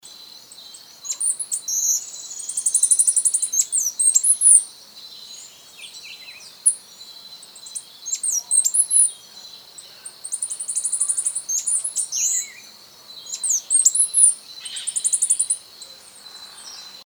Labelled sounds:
Costa Rican Brushfinch (Arremon costaricensis)
- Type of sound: song
- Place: San Vito, Puntarenas, Costa Rica
- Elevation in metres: 1200
- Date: 2019-02-12